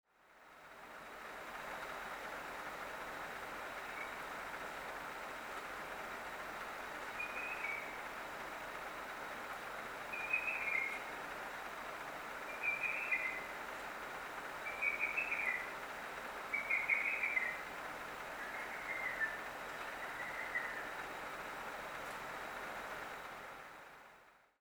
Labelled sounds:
Lesser Cuckoo (Cuculus poliocephalus)
- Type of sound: song
- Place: Tianlin Community, Shanghai, China
- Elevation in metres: 10
- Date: 2022-07-04 04:03